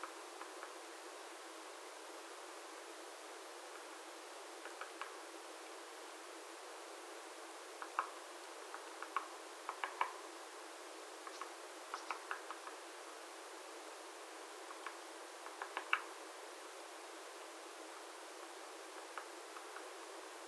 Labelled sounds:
Great Spotted Woodpecker (Dendrocopos major)